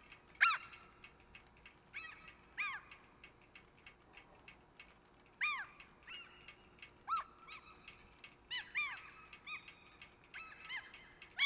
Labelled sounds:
Short-billed Gull (Larus brachyrhynchus)
- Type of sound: call